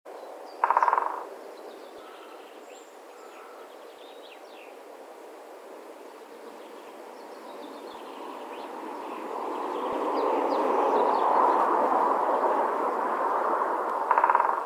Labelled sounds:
Great Spotted Woodpecker (Dendrocopos major)
- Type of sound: alarm call, drumming
- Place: Neuburg-Schrobenhausen (near Neuburg), Oberbayern, Bayern, Germany
- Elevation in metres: 380
- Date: 2015-03-28 10:30
- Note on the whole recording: & "likley aggression call" --- at rim of mixed forest in an 'snag-tree area'-- sound was trapped! ...sorry for the cars; and farmer machines nearby at the fields !!! -- "Vielen Dank an Hr. Maximilian R.! -der meinen recorder Vorort Brachte"-- at 08:10 it is[!?] call type: "aggression call" --- "Common Blackbird: social call"